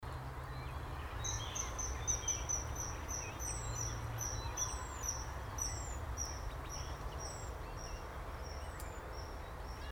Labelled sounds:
Common Kingfisher (Alcedo atthis)
- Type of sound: call
- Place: Córdoba, Córdoba, Andalucía, Spain
- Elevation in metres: 100
- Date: 2017-12-30
- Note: Audio grabado en dormidero urbano, en el Río Guadalquivir, a su paso por la ciudad de Córdoba